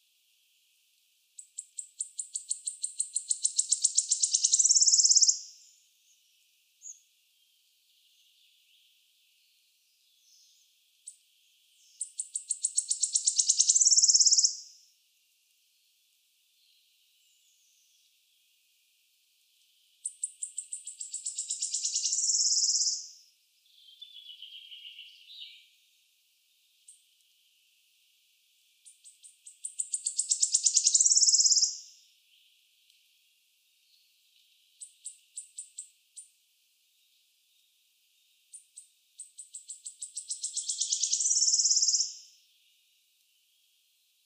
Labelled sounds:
Wood Warbler (Phylloscopus sibilatrix)